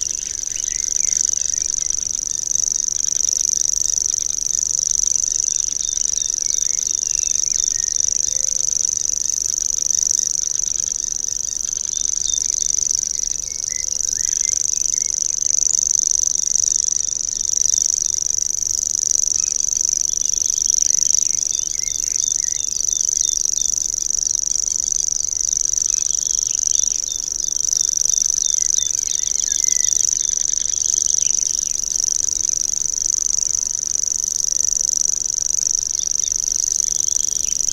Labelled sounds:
Sedge Warbler (Acrocephalus schoenobaenus)
- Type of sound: song